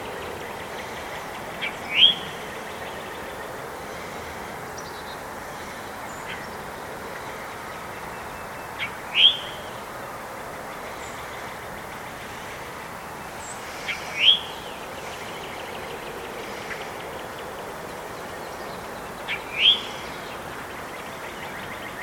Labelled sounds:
Eastern Towhee (Pipilo erythrophthalmus)
- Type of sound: call
- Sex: female, male
- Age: adult
- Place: Green Township (near Cincinnati), Hamilton County, Ohio, United States
- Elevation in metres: 260
- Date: 2023-02-08 10:54
- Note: Two or three adult birds in underbrush giving "chewink" contact calls